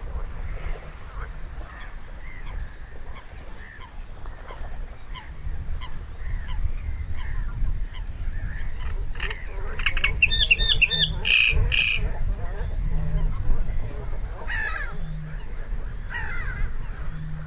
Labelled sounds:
Great Reed Warbler (Acrocephalus arundinaceus)
- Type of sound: song